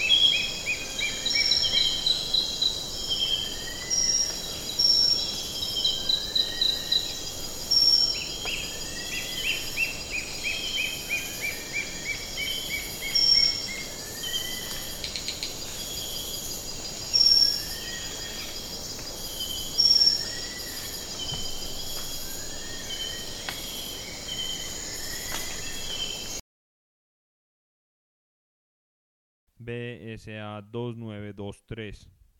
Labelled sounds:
White-flanked Antwren (Myrmotherula axillaris)